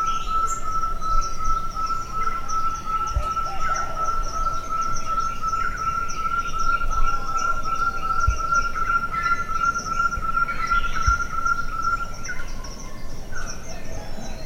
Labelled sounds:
Orange-necked Partridge (Arborophila davidi)
- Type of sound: song